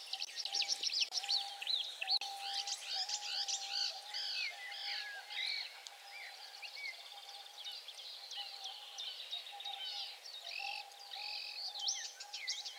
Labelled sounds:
Yellowhammer (Emberiza citrinella)